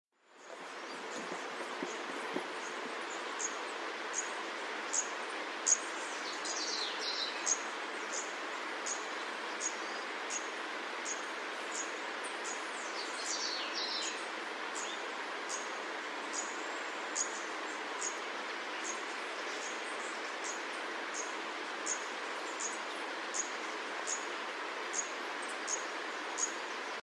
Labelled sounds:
Sparkling Violetear (Colibri coruscans)
- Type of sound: song?
- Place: Quebrada Honda, Chotas, Cajamarca, Peru
- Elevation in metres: 2700
- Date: 2008-08-14 06:43